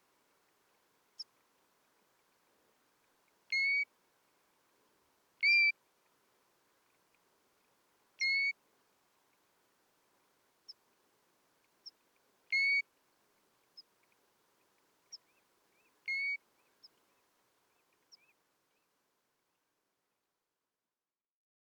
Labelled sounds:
European Golden Plover (Pluvialis apricaria)
- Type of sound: alarm call